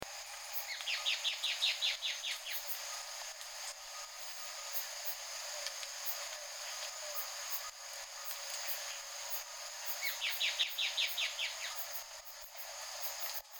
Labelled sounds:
Euler's Flycatcher (Lathrotriccus euleri)
- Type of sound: call
- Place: Alto Alegre do Pindaré, Maranhao, Brazil
- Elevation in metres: 20
- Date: 2011-07-21 07:30